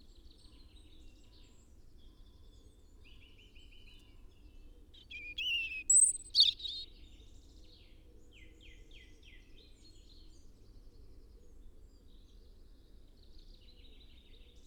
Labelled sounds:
European Robin (Erithacus rubecula)
- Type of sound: song